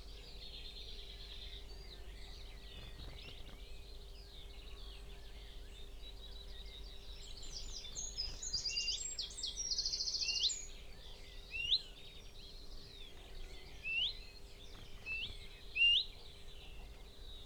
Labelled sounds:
Willow Warbler (Phylloscopus trochilus)